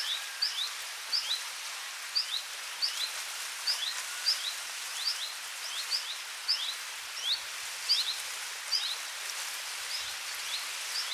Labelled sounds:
Common Chiffchaff (Phylloscopus collybita)